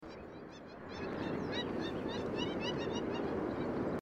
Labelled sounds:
Hamerkop (Scopus umbretta)
- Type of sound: call
- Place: Outstanding station wagons (near Abha), Abha, Aseer Province, Saudi Arabia
- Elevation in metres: 2300
- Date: 2022-08-17 08:00